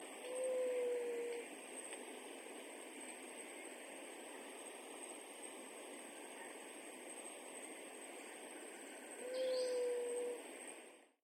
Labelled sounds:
Grey-chested Dove (Leptotila cassinii)
- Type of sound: song
- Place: Pipeline road - begin, Panama
- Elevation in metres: 70
- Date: 2011-02-27 07:30